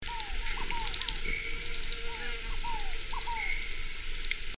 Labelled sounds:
Glittering-throated Emerald (Chionomesa fimbriata)
- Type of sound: song
- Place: Jerumenha, Piauí, Brazil
- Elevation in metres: 220
- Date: 2015-03-20 06:30